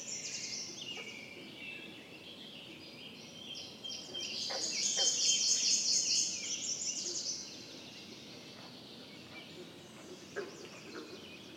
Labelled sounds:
Prothonotary Warbler (Protonotaria citrea)
- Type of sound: song